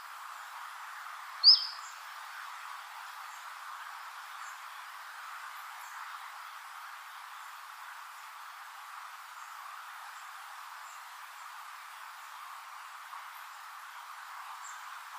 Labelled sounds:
Common Chiffchaff (Phylloscopus collybita)
- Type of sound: call